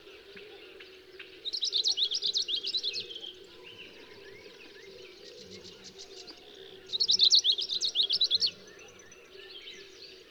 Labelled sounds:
Long-tailed Rosefinch (Carpodacus sibiricus)
- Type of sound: song
- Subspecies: ussuriensis
- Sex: male
- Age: adult
- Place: Gayvoron, Spassky District, Primorskiy kray, Russian Federation
- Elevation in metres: 90
- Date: 2011-05-25 06:50
- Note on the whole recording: Normalized to -3dB, low cut filter, perched in bush amidst dense shrubland and wet grassland. Male on plumage. Weather good. Part of longer .wav recording